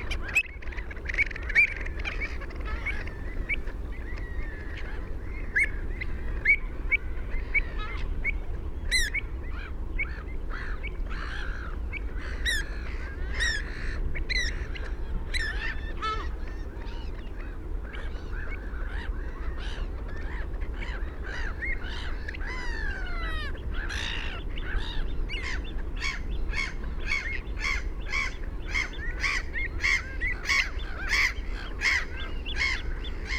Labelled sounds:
Black-headed Gull (Chroicocephalus ridibundus)